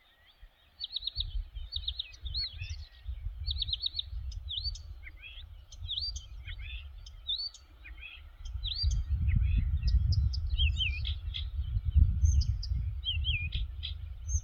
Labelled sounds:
Blyth's Reed Warbler (Acrocephalus dumetorum)
- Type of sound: song